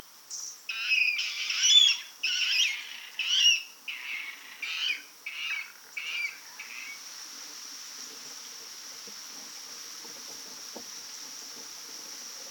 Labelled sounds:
Water Rail (Rallus aquaticus)
- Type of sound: call, song
- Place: Armorique Natural Regional Park (near Ouessant), Finistère, Bretagne, France
- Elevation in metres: 30
- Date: 2021-11-11 08:00